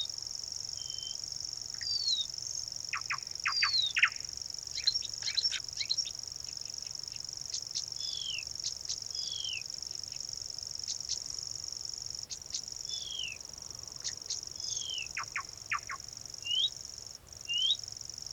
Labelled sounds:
Thrush Nightingale (Luscinia luscinia)
- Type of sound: song